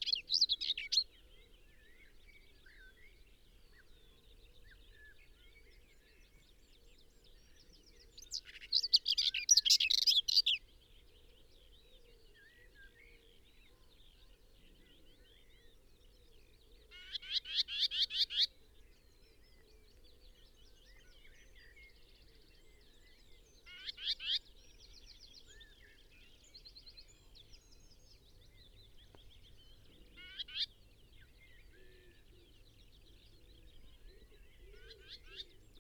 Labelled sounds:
Common Whitethroat (Curruca communis)